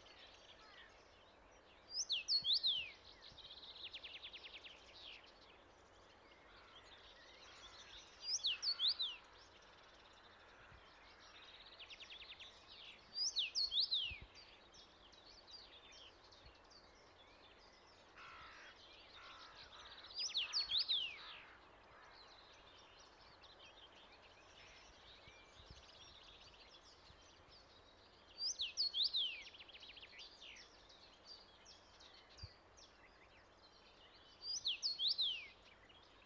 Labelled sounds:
Common Rosefinch (Carpodacus erythrinus)
- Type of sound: song